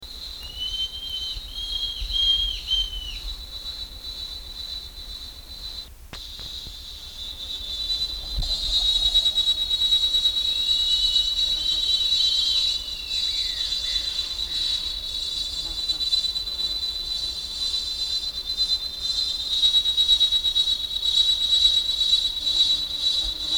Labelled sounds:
Hairy-crested Antbird (Rhegmatorhina melanosticta)
- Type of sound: song
- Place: Madre de Dios; Manu, near Pantiacolla Lodge, Peru
- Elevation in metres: 1000
- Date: 2003-10-06
- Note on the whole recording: Previously published on AVoCet as AV10370. Certainty: 100%. ID determined by: not specifically indicated; recordist normally sees birds recorded and indicates if any question; matches XC cuts. Response to playback. GPS: xeno-canto. Habitat: stunted mossy forest. response to playback of first set